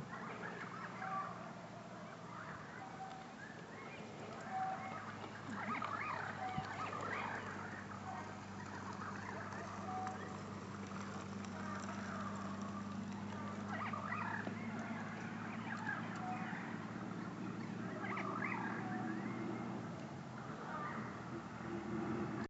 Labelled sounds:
Cuban Crow (Corvus nasicus)
- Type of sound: call